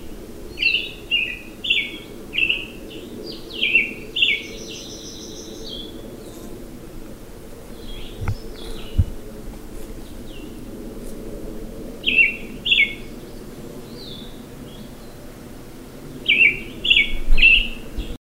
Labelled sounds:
American Robin (Turdus migratorius)
- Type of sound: song